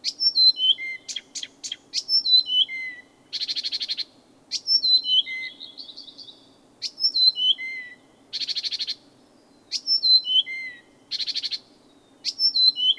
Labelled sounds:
Blyth's Reed Warbler (Acrocephalus dumetorum)